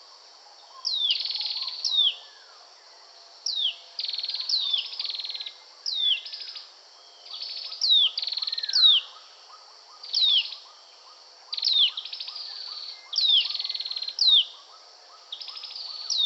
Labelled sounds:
Dark-necked Tailorbird (Orthotomus atrogularis)
- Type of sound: song